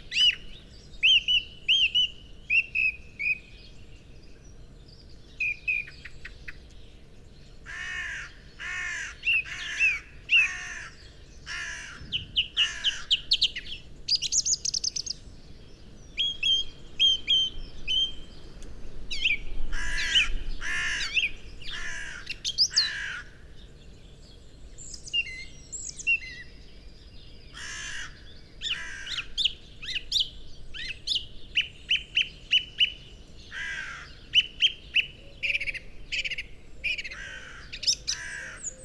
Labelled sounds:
Song Thrush (Turdus philomelos)
- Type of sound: song